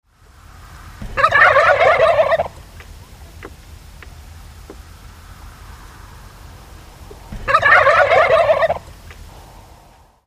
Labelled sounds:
Wild Turkey (Meleagris gallopavo)
- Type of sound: Males Diplaying
- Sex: male
- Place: Aransas NWR, Aransas Co.TX, United States
- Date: 2010-11-23